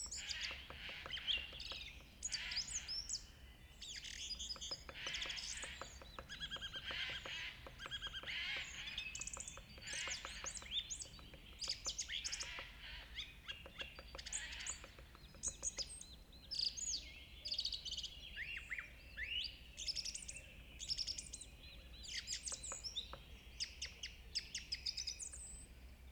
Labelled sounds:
Song Thrush (Turdus philomelos)
- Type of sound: song